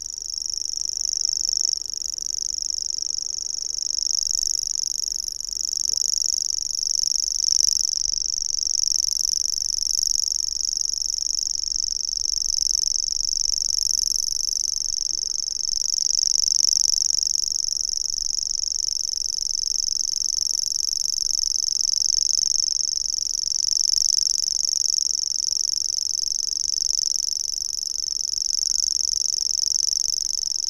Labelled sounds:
Common Grasshopper Warbler (Locustella naevia)
- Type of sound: song